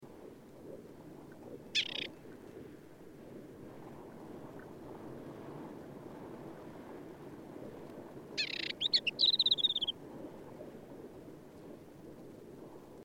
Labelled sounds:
Asian Desert Warbler (Curruca nana)
- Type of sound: call, song
- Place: Al Madinah Province, Saudi Arabia
- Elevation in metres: 40
- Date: 2018-11-12 07:30
- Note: calling and sang a little, hard to know if the call is part of the song or not